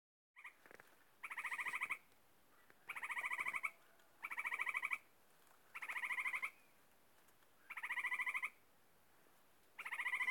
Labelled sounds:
White-crowned Tapaculo (Scytalopus atratus)
- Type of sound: call
- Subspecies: confusus
- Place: Genova, Quindío, Colombia
- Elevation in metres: 2100
- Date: 2018-06-30 16:00